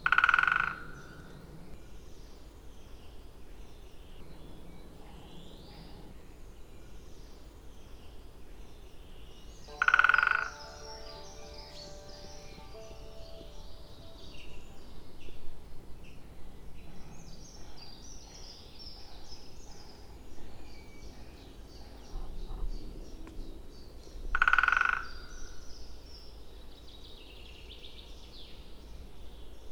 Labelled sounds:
Great Spotted Woodpecker (Dendrocopos major)
- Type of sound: drumming